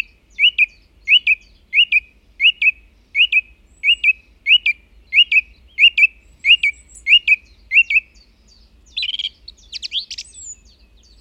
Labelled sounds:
Song Thrush (Turdus philomelos)
- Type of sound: song